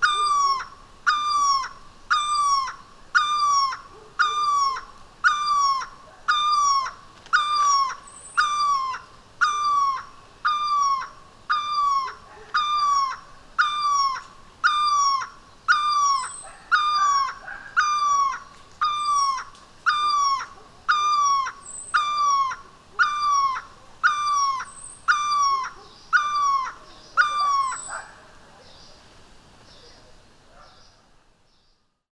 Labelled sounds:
Great Barbet (Psilopogon virens)
- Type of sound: song